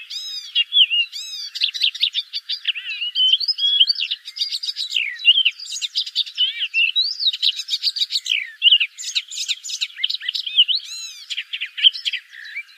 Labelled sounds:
Icterine Warbler (Hippolais icterina)
- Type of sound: song